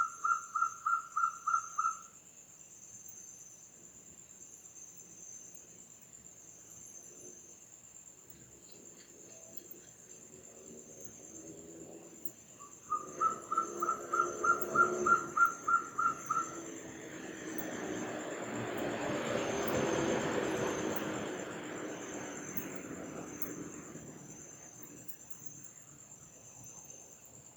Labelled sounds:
Ferruginous Pygmy Owl (Glaucidium brasilianum)
- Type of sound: song